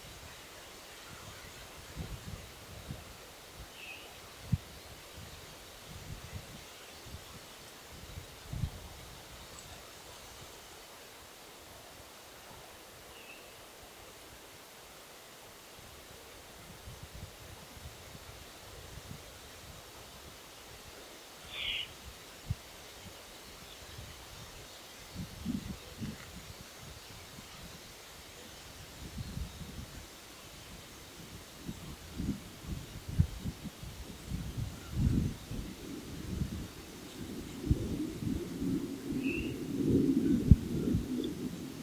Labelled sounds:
Great Horned Owl (Bubo virginianus)
- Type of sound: begging call